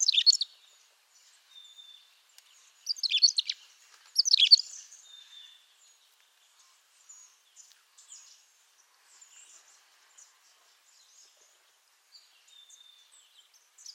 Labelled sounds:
Mexican Chickadee (Poecile sclateri)